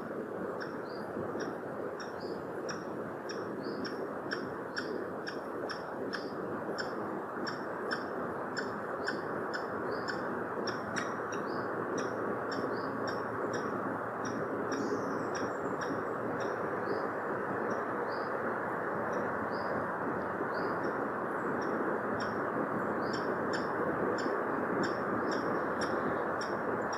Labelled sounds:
Grey-headed Woodpecker (Picus canus)